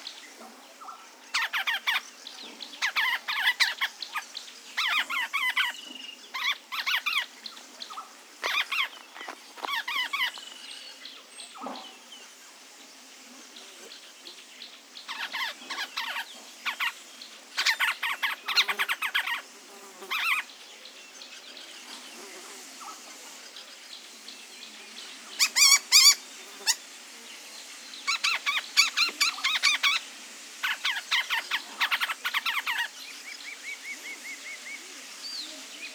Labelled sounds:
Northern White-crowned Shrike (Eurocephalus ruppelli)
- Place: Kwa Kuchinia, Babati Rural, Manyara Region, Tanzania
- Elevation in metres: 1100
- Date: 2023-04-26 13:30